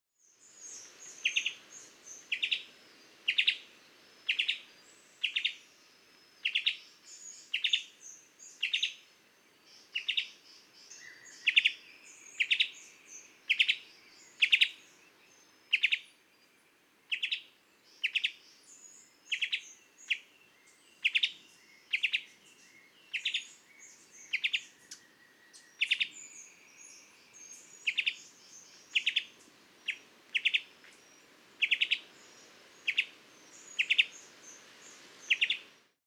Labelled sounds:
Tooth-billed Tanager (Piranga lutea)
- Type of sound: call
- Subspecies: testacea
- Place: Cerro Azul area, Panama
- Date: 2015-02-23 6:00